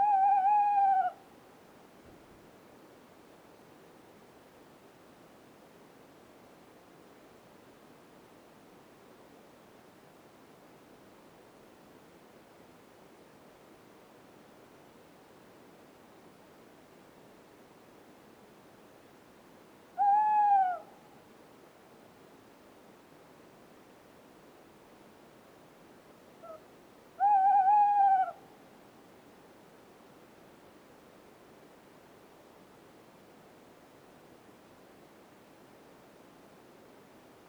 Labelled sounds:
Tawny Owl (Strix aluco)
- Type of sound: song